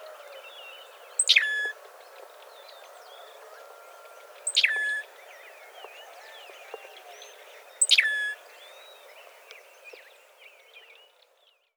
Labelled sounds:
Black-and-white Tanager (Conothraupis speculigera)
- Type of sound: song
- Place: Vilcabamba, Loja, Ecuador
- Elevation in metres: 1600
- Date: 2023-02-06 08:00